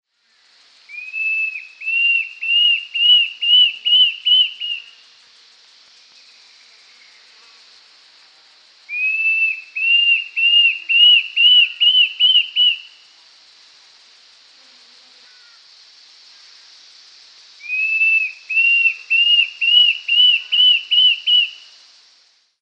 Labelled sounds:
Tufted Antshrike (Mackenziaena severa)
- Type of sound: song
- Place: PN Iguazu, Misiones, Argentina
- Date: 2000-01-29